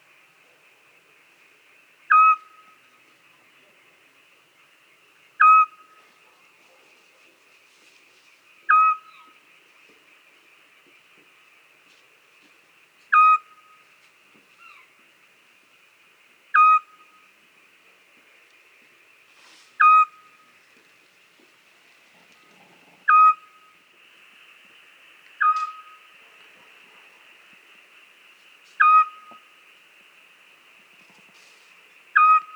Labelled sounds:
Eurasian Scops Owl (Otus scops)
- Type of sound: song